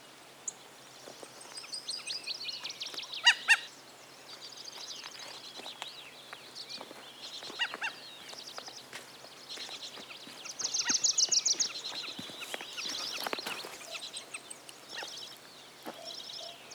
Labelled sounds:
Short-billed Gull (Larus brachyrhynchus)
- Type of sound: flight call
- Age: adult
- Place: Elim, Nome, Alaska, United States
- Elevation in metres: 30
- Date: 2021-06-08 10:30
- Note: Spliced from longer clip; otherwise unmodified from original